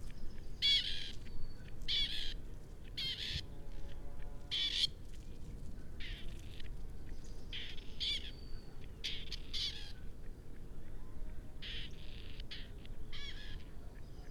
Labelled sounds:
Grey Partridge (Perdix perdix)